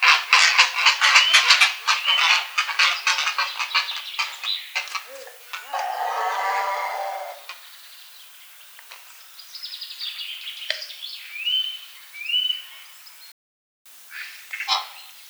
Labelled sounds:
Grey Heron (Ardea cinerea)
- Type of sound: call